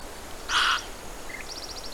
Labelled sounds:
Snowy Egret (Egretta thula)
- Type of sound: call
- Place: Boca del Cielo, Chiapas, Mexico
- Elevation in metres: 0
- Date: 2001-03-17 10:30
- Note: ID certainty 100%. (Archiv. tape 123 side B track 44 seq. B)